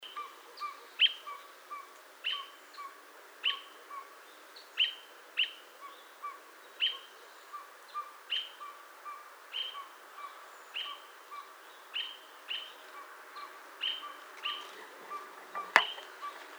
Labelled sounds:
Mountain Pygmy Owl (Glaucidium gnoma)
- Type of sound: call
- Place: Mesa El Campanero, Yécora, Sonora, Mexico
- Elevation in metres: 1900
- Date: 2013-08-16 07:19